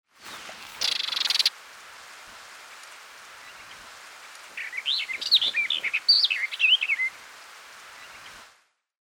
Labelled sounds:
Barred Warbler (Curruca nisoria)
- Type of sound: rattle, song
- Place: Korgalzhyn region, Akmola, Kazakhstan
- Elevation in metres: 320
- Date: 2013-06-14 14:00